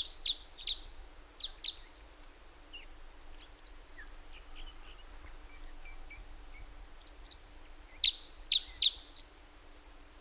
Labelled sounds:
Red Crossbill (Loxia curvirostra)